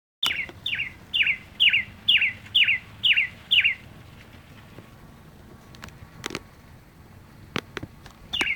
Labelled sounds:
Long-billed Wren (Cantorchilus longirostris)
- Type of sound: song
- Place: riacho do olho dágua mago-Pão Açúcar-Alagoas-Brasil, Brazil
- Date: 2012-03-10
- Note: gravado no riacho do olho dágua mago(terreno do finado Dr. Átila .Pão de Açúcar-Alagoas-Brasil